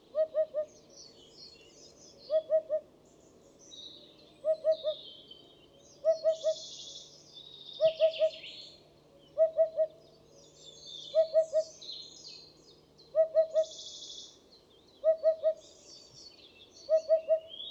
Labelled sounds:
Eurasian Hoopoe (Upupa epops)